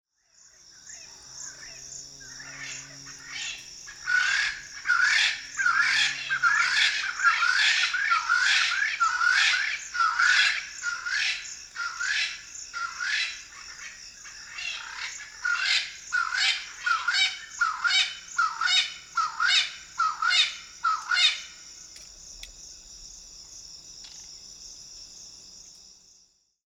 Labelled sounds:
Red-necked Spurfowl (Pternistis afer)
- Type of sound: song
- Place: Kafue National Park, Zambia
- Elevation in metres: 1100
- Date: 2023-08-22 18:00